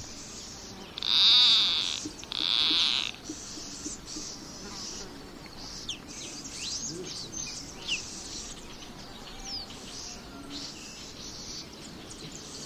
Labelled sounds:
White-tipped Plantcutter (Phytotoma rutila)
- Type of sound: song